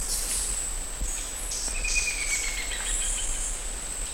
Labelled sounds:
Todd's Antwren (Herpsilochmus stictocephalus)
- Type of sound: song
- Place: Km 85 area, Bolivar, Venezuela
- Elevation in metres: 100
- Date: 1994-10-22 10:15
- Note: ID certainty 100%. (Archiv. tape 13 side B track 16 seq. C)